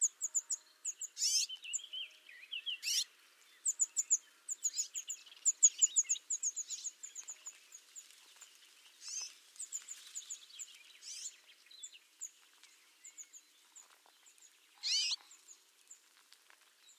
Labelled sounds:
European Serin (Serinus serinus)
- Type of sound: call
- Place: Verona (near La Costa), Verona, Veneto, Italy
- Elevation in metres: 360
- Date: 2015-04-25 07:00